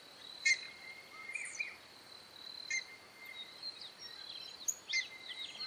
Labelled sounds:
Buff-necked Ibis (Theristicus caudatus)
- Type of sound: call, flight call
- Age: adult
- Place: Taquaral de Goiás, Taquaral de Goiás, Goiás, Brazil
- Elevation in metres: 750
- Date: 2022-01-27 6:11